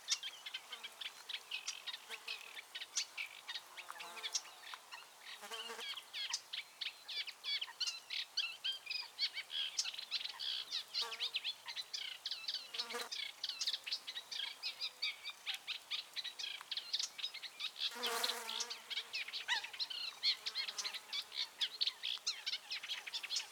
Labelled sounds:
Sedge Warbler (Acrocephalus schoenobaenus)
- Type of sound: call